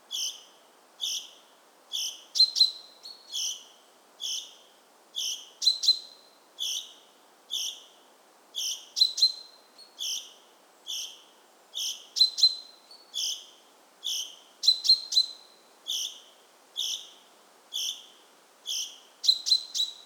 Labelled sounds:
Common Chaffinch (Fringilla coelebs)